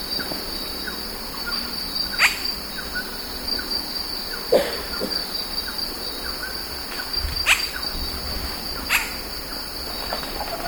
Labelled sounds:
Pale-shouldered Cicadabird (Edolisoma dohertyi)